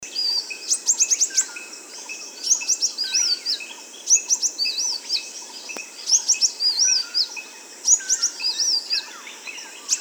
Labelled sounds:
Ruby-cheeked Sunbird (Chalcoparia singalensis)
- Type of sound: song
- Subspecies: koratensis
- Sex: male
- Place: Cát Tiên National Park, Tân Phú, Dong Nai, Vietnam
- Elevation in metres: 140
- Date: 2014-03-14 06:40